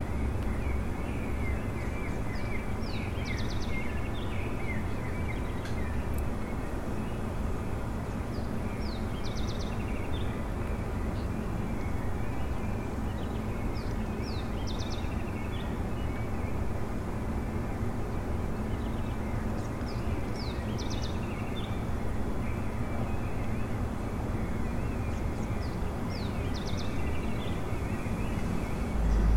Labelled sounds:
House Wren (Troglodytes aedon)
- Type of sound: song
- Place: São Paulo, São Paulo, São Paulo, Brazil
- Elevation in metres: 750
- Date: 2018-10-02 03:00
- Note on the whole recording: It is common to hear Turdus rufiventris singing throughout the night during spring, but it was new to me that Troglodytes aedon also did that. At around 1:03 , there is a lower frequency song of the house wren, which I suppose could be a response to the higher frequency sound